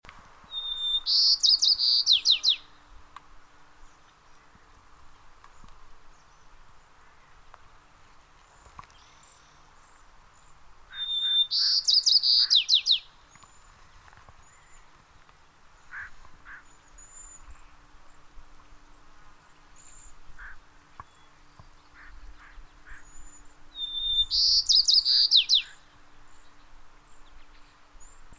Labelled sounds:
White-crowned Sparrow (Zonotrichia leucophrys)
- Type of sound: song
- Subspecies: pugetensis
- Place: Island View Beach Regional Park, Central Saanich, Vancouver Island, BC, Canada
- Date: 2012-07-07 12:08